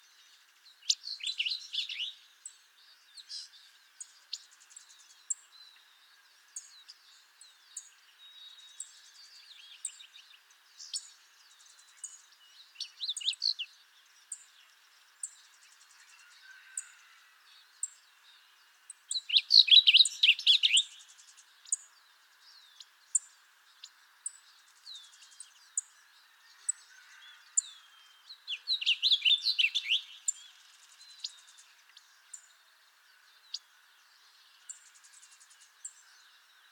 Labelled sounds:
Blue Grosbeak (Passerina caerulea)
- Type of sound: song
- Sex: male
- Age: adult
- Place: Parque Estatal Sierra Morelos, Toluca de Lerdo, Toluca, Estado de México, Mexico
- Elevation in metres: 2700
- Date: 2021-08-19 07:30